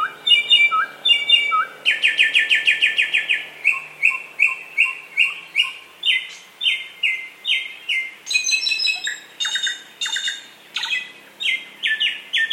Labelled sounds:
Bare-throated Whistler (Pachycephala nudigula)
- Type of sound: song